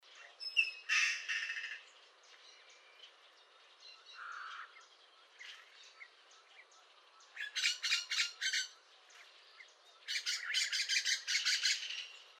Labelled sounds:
Mexican Cacique (Cassiculus melanicterus)
- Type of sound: call, song
- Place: nr Puerto Arista, Chiapas, Mexico
- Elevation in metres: 10
- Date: 2015-03-30 06:33